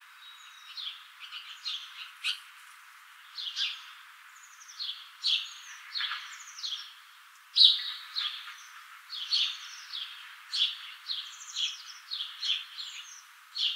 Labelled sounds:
House Sparrow (Passer domesticus)
- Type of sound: call
- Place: Augsburg, Vogelmauer 13, Germany
- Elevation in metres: 480
- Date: 2015-03-24
- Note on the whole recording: at my home - in back-yard